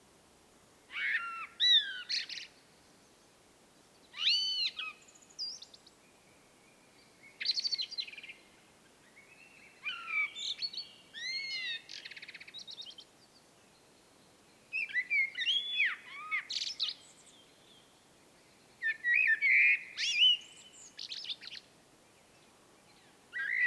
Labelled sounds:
Common Blackbird (Turdus merula)
- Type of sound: song